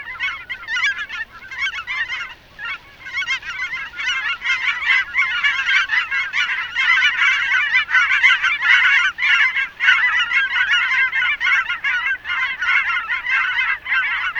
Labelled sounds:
Cackling Goose (Branta hutchinsii)
- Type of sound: call